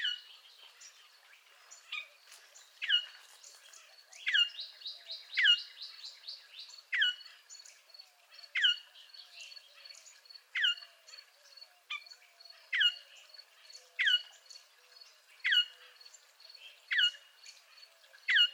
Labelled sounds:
Bullock's Oriole (Icterus bullockii)
- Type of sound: call